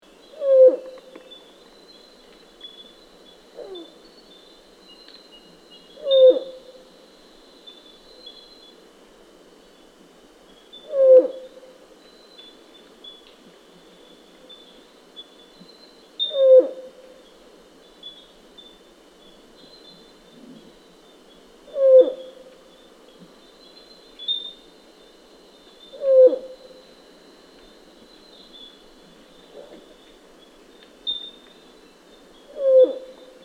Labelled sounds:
Zigzag Heron (Zebrilus undulatus)
- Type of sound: song
- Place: Cristalino Jungle Lodge, MT, Brazil
- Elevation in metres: 250
- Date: 2009-10-08 04:50